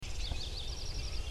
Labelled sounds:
Lincoln's Sparrow (Melospiza lincolnii)
- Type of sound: song
- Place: Wood Buffalo (near Fort McMurray), Division No. 16, Alberta, Canada
- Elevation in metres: 260
- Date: 2013-06-01 05:00